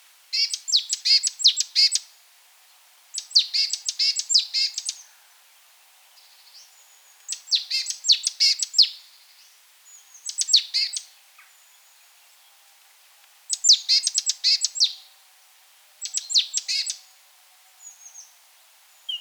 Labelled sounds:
Great Tit (Parus major)
- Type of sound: alarm call, call, call similar to Marsh Tit
- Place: Lachaussée, Meuse, Grand Est, France
- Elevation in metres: 220
- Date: 2019-02-17 09:00